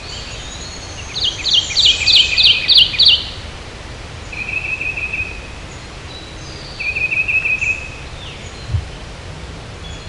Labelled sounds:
Kentucky Warbler (Geothlypis formosa)
- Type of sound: song